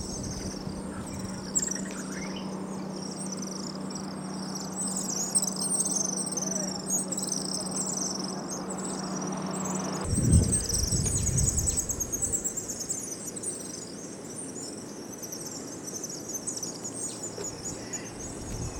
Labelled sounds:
Little Swift (Apus affinis)
- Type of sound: song